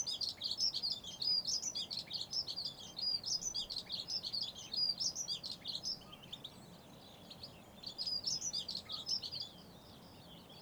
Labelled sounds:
Dunnock (Prunella modularis)
- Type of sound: song